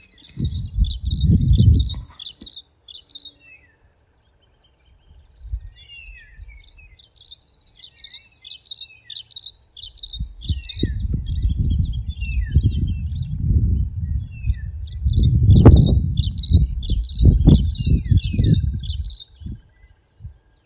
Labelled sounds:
Long-billed Crombec (Sylvietta rufescens)
- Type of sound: song
- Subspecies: flecki
- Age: adult
- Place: Bela-Bela Local Municipality, Bosveld, Limpopo, South Africa
- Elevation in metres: 1000
- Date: 2020-09-20 07:20